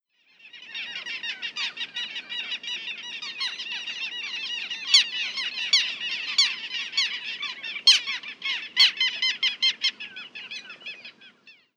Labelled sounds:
Little Gull (Hydrocoloeus minutus)
- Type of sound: flight call
- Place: Norum, Robertsfors Ö, Robertsfors Municipality, Västerbottens län, Sweden
- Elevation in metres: 0
- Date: 2022-06-22 20:00